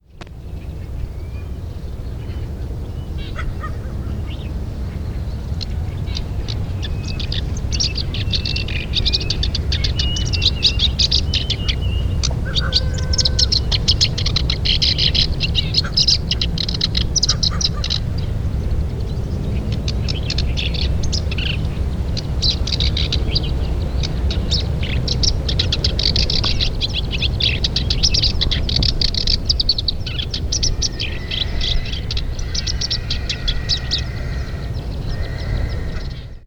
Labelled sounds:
Black-browed Reed Warbler (Acrocephalus bistrigiceps)
- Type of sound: song
- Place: Rangsit, Amphoe Thanyaburi, Chang Wat Pathum Thani, Thailand
- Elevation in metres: 10
- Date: 1990-05-08